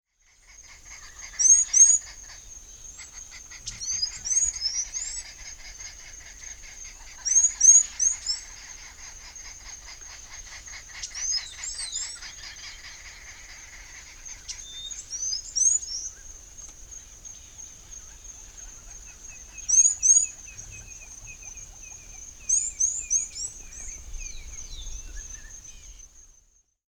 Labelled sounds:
Blue Waxbill (Uraeginthus angolensis)
- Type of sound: call
- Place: Manyeleti Game Reserve, South Africa
- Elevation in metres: 360
- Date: 2023-08-31 17:00